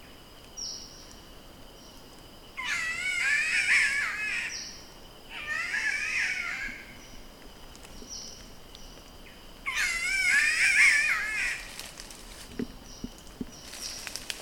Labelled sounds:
Black-capped Catbird (Ailuroedus melanocephalus)
- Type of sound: call